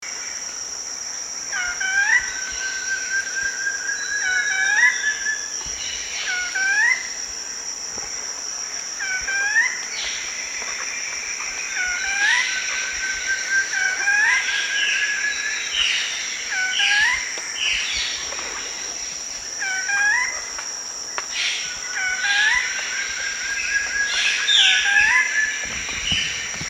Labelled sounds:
Undulated Antshrike (Frederickena unduliger)
- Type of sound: song
- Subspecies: diversa
- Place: Rio Chandless - Parque Estadual Chandless, Manoel Urbano - Acre, Brazil
- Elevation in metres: 180
- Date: 2019-05-07 06:30